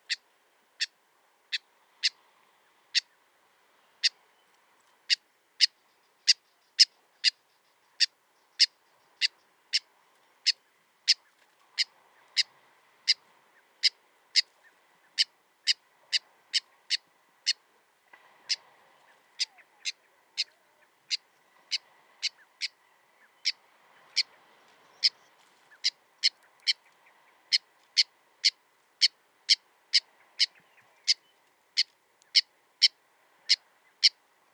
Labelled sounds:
Marmora's Warbler (Curruca sarda)
- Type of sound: call
- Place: Rogliano, Haute-Corse, Corse, France
- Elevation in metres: 0
- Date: 2019-04-13 07:00